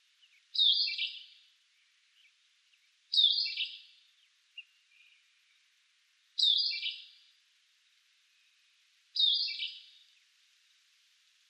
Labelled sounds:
Sulphur-bellied Flycatcher (Myiodynastes luteiventris)
- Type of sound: dawn song